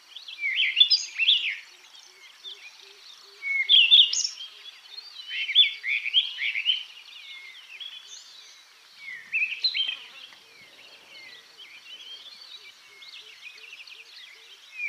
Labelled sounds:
Cape Robin-Chat (Cossypha caffra)
- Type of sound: song